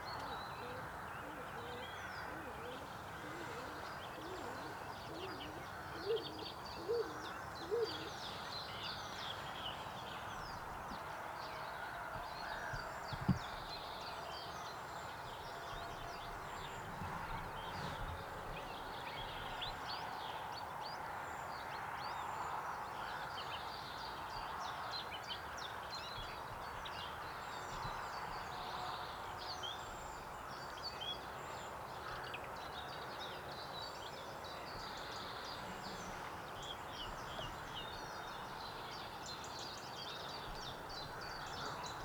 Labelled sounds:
Stock Dove (Columba oenas)
- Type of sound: song